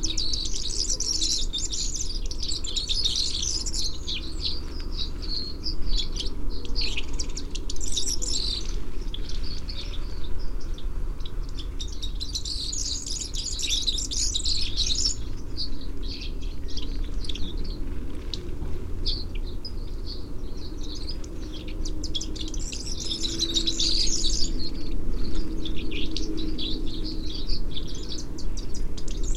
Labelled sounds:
Corn Bunting (Emberiza calandra)